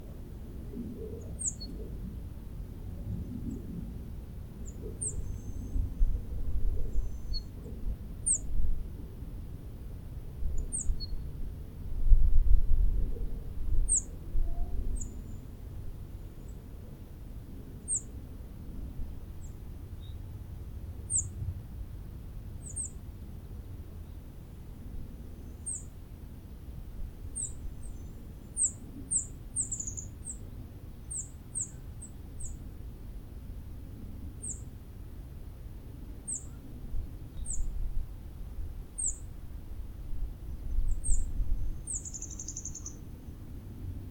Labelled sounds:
Rock Bunting (Emberiza cia)
- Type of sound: call
- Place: Rovereto, Autonomous Province of Trento, Trentino-South Tyrol, Italy
- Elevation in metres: 700
- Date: 2022-06-02 11:30